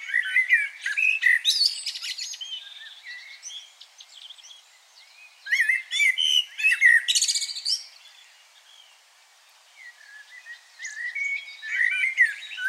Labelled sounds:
Common Blackbird (Turdus merula)
- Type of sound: song